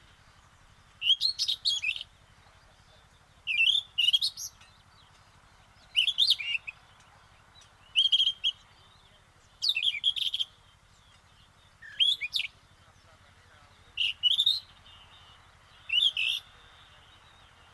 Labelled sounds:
Rufous-tailed Scrub Robin (Cercotrichas galactotes)
- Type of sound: song